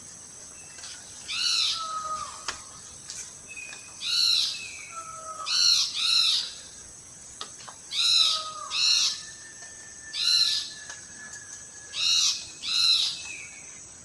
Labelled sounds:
Chestnut-backed Antbird (Poliocrania exsul)
- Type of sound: song
- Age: adult
- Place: Pipeline Road, Soberania National Park, Panama
- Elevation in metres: 70
- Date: 2020-07-28 08:01